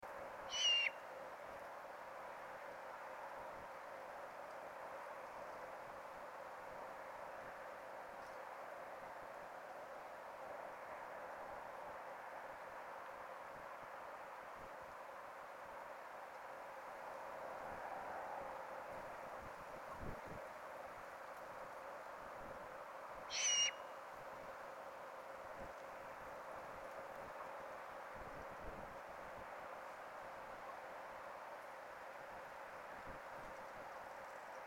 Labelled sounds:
Great Horned Owl (Bubo virginianus)
- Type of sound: begging call
- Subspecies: pallescens
- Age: adult
- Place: Localidad Parque Ecoturistico Avila Camacho, Mexico
- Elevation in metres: 2900
- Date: 2021-10-15 21:30